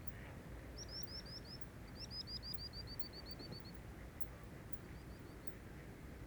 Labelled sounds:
Common Sandpiper (Actitis hypoleucos)
- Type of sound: call
- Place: Gmina Rydzyna (near Dąbcze), leszczyński, wielkopolskie, Poland
- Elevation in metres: 90
- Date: 2019-08-27 05:00
- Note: Nocturnal recording at small water reservoir (40 ha) close to small city. Zoom H1